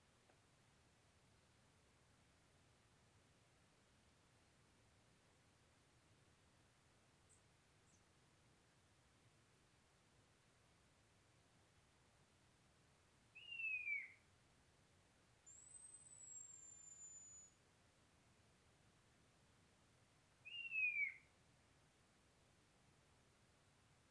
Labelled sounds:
Ocellated Tapaculo (Acropternis orthonyx)
- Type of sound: song